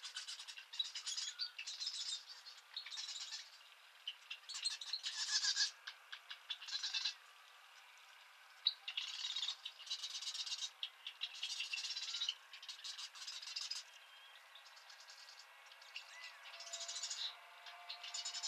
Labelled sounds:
Marsh Wren (Cistothorus palustris)
- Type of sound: song